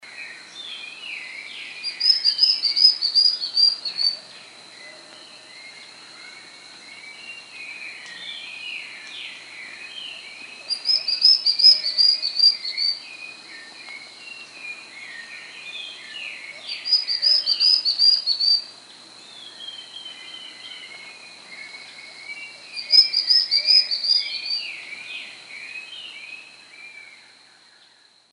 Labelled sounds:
White-bibbed Antbird (Myrmoderus loricatus)
- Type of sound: song
- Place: Reserva Biológica A. Ruschi, ES, Brazil
- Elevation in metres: 750
- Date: 1998-10-27 06:40
- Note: Montane forest. Male